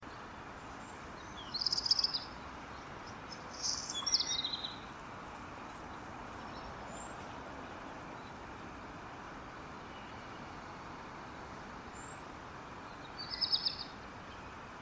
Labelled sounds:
Black Redstart (Phoenicurus ochruros)
- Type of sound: song
- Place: Colina do Sagrado Coração de Jesus, São Vicente (near Braga), Braga, Braga, Portugal
- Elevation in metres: 220
- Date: 2024-04-04 10:03